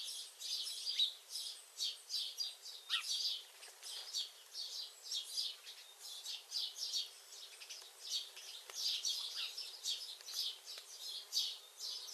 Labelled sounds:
House Sparrow (Passer domesticus)